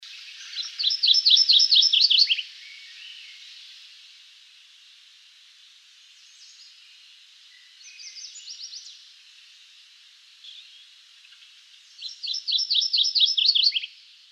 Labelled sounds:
Mourning Warbler (Geothlypis philadelphia)
- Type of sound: song
- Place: Tupper Road 201, Peace River, British Columbia, Canada
- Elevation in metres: 900
- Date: 2014-06-14 07:29
- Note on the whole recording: 3rd recording of this individual; singing from about 8m up on a lower limb of a tall aspen